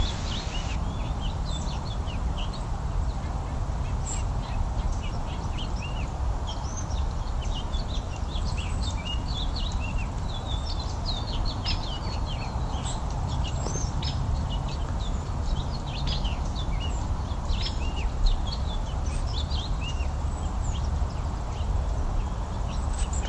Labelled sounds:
House Finch (Haemorhous mexicanus)
- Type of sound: call, song, traffic
- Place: Augusta, Kennebec County, Maine, United States
- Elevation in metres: 70
- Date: 2017-10-03 09:00
- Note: These birds were in and around a tree but flew into the foliage as I approached. They became quiet when I played it back or just because I was nearer. This is in a basin area at the foot of a city ski slope and recreational trails. Pines and deciduous trees